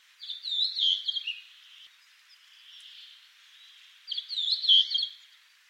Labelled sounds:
Redwing (Turdus iliacus)
- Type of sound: dialect, song
- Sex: male
- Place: Målselv, Troms, Norway
- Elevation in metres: 2
- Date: 2014-05-30 06:00
- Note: Local dialect, same locality as XC289652